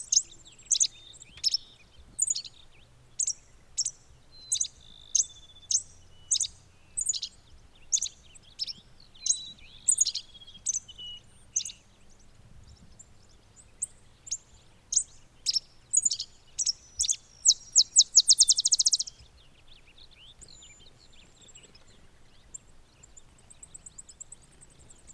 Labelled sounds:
Botteri's Sparrow (Peucaea botterii)